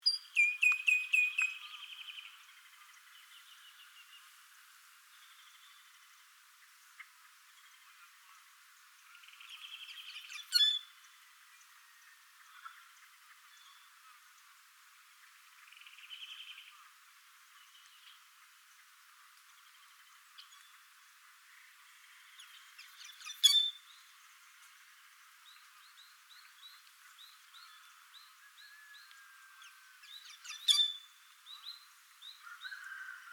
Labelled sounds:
Greater Antillean Grackle (Quiscalus niger)
- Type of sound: call, song
- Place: Vinales Valley National Park, Viñales, Pinar del Río, Cuba
- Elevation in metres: 130
- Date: 2014-12-20 08:10
- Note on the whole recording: Location approximate, but recorded near Mural de la Prehistoria. Song and calls of group of about 5 birds. Recording filtered to remove very high and low frequency background noise